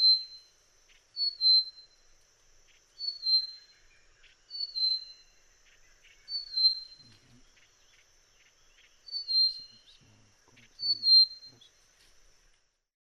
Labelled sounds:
Jameson's Wattle-eye (Platysteira jamesoni)
- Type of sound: song